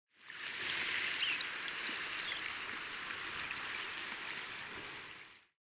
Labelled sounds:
Red-throated Pipit (Anthus cervinus)
- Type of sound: flight call
- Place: Gefersa reservoir, Addis Ababa, Ethiopia
- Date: 2015-11-29 16:00